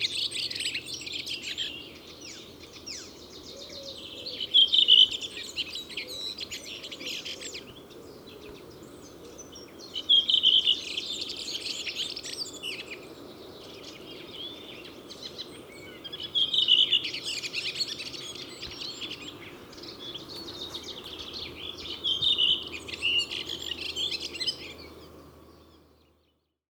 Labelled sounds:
Redwing (Turdus iliacus)